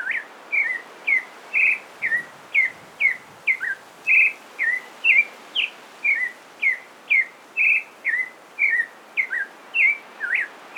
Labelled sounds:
Clay-colored Thrush (Turdus grayi)
- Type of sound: song